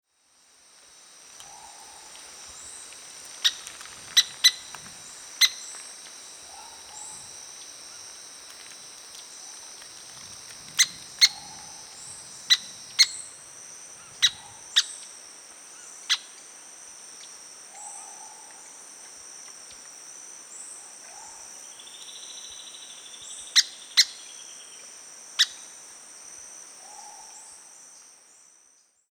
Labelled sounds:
Paradise Jacamar (Galbula dea)
- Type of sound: call
- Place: Régina, montagne tortue, French Guiana
- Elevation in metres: 50
- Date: 2010-09-07